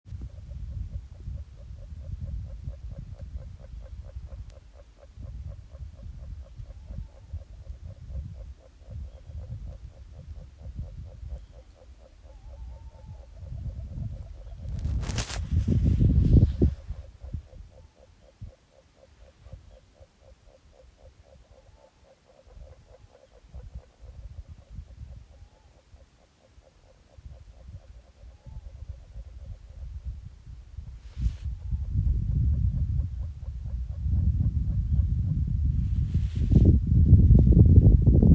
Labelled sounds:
Agile Frog (Rana dalmatina)
- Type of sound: advertisement call
- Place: Horní Stropnice, České Budějovice District, South Bohemian Region, Czech Republic
- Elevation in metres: 550
- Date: 2024-03-05 02:12